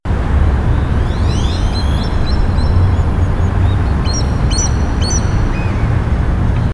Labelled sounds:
Common Black Hawk (Buteogallus anthracinus)
- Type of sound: song
- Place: Costa del Este, near Panama City, Panama
- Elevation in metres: 0
- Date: 2018-01-06 09:07
- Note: Recorded as it flew past our 11th floor balcony